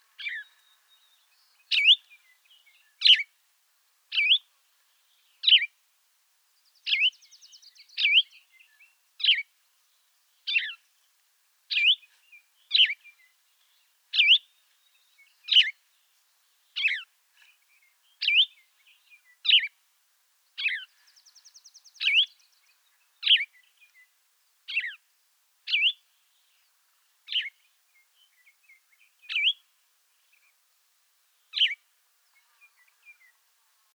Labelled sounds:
Grey Vireo (Vireo vicinior)
- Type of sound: song